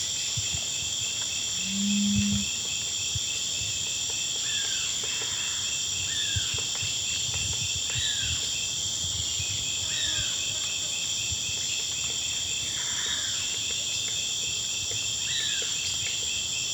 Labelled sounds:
Amazonian Umbrellabird (Cephalopterus ornatus)
- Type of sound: song
- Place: Reserva Natural Palmarí, Rio Javarí, AM, Brazil
- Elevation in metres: 80
- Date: 2018-10-21 08:30